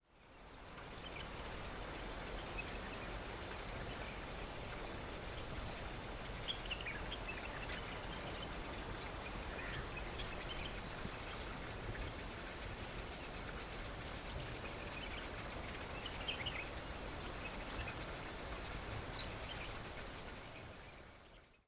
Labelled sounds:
Common Chiffchaff (Phylloscopus collybita)
- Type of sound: call
- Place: Lulu Island, Abu Dhabi, United Arab Emirates
- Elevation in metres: 0
- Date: 2022-01-09 08:00
- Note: Calling from dense ghaf clump; not seen